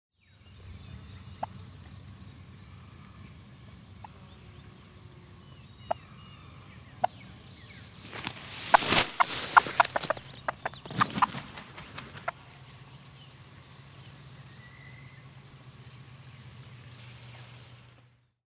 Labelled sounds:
Wild Turkey (Meleagris gallopavo)
- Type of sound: call, flight call
- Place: Muddy Levee Rd, Shawnee National Forest, Union County, Illinois, United States
- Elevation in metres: 110
- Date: 2015-06-08 12:18
- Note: adult female with small young disturbed by my nearby car as I got close, they then scattered and I presume the adult called, I presume the single whistle came from one of them but I'm not sure